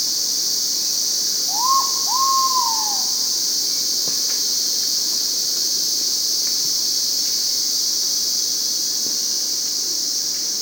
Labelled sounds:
Ivory-breasted Pitta (Pitta maxima)
- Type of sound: song